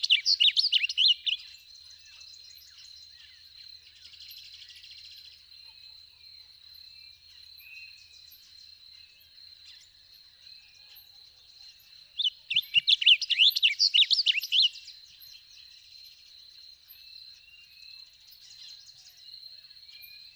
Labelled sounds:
Blue Grosbeak (Passerina caerulea)